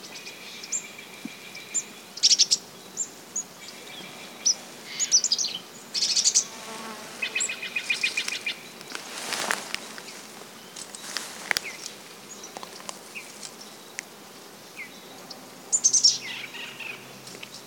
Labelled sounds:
Mountain Chickadee (Poecile gambeli)